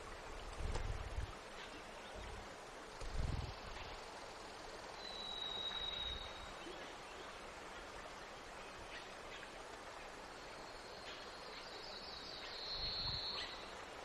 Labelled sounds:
Varied Thrush (Ixoreus naevius)
- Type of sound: song